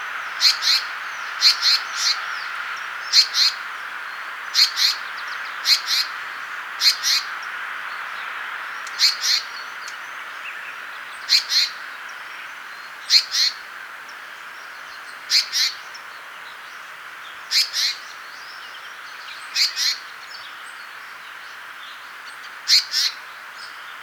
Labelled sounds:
African Paradise Flycatcher (Terpsiphone viridis)
- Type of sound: call
- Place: National Museums of Kenya, Nairobi, Kenya
- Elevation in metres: 1700
- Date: 2022-04-10 07:30